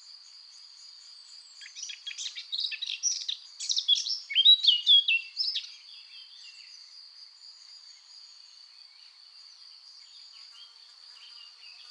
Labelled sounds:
Eurasian Blackcap (Sylvia atricapilla)
- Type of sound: song